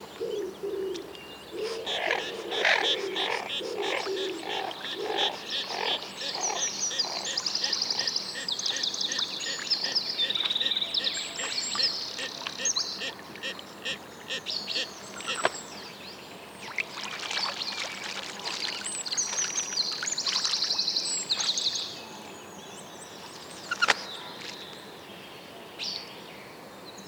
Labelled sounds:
Common Goldeneye (Bucephala clangula)
- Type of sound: call, copulation
- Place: Highland, Scotland, United Kingdom
- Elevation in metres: 240
- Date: 1993-04-11 07:00